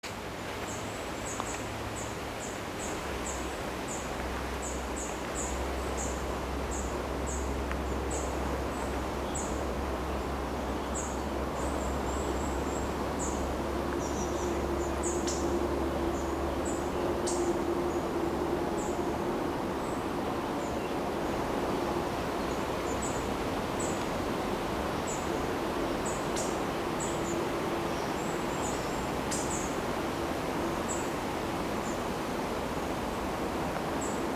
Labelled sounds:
Hawfinch (Coccothraustes coccothraustes)
- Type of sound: begging call, call
- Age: adult, juvenile
- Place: Cheboksary, Gorod Cheboksary, Chuvashia Republic, Russian Federation
- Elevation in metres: 180
- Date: 2023-07-06 11:00